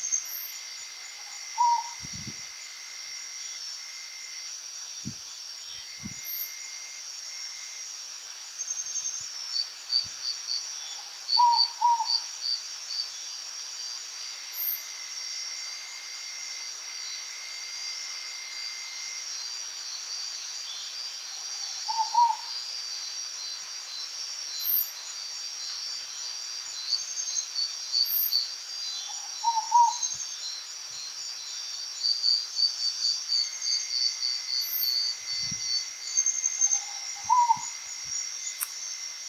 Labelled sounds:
Tropical Screech Owl (Megascops choliba)
- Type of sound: song